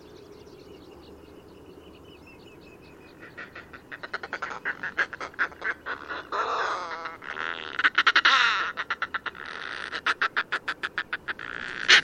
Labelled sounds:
Northern Fulmar (Fulmarus glacialis)
- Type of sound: call